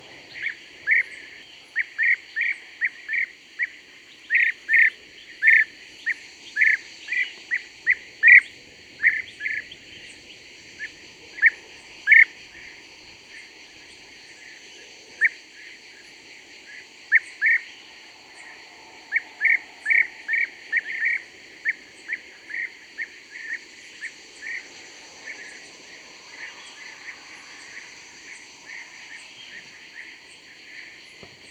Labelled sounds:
European Bee-eater (Merops apiaster)
- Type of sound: flight call
- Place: Générac, Gard, Occitanie, France
- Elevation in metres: 90
- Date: 2017-07-22 20:30